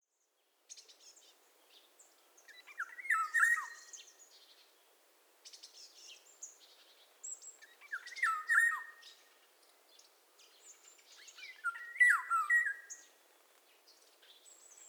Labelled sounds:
Eurasian Golden Oriole (Oriolus oriolus)
- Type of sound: song
- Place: Gmina Narewka (near Siemianówka), Powiat hajnowski, Podlaskie, Poland
- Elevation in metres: 150
- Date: 2021-07-22 05:08